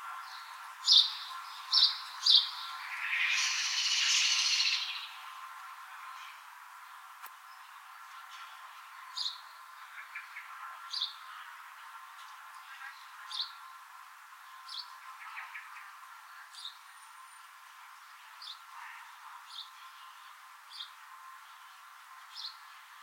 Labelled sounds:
House Sparrow (Passer domesticus)